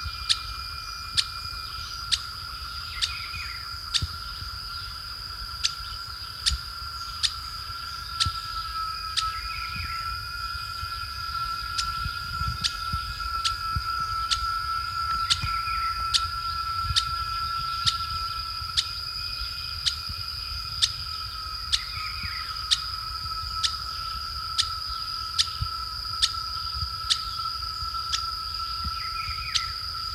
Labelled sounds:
Streaked Flycatcher (Myiodynastes maculatus)
- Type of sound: call